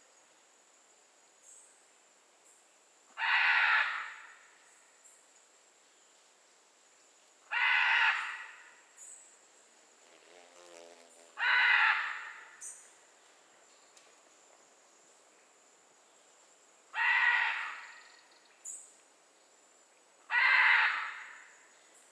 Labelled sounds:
Red-and-green Macaw (Ara chloropterus)
- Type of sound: call